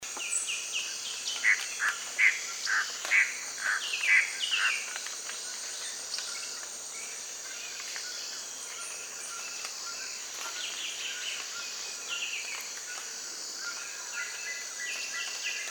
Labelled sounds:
Grey Antbird (Cercomacra cinerascens)
- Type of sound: female song
- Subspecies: iterata
- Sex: male
- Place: Borba, Amazonas, Brazil
- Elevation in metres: 30
- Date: 2004-08-15 07:33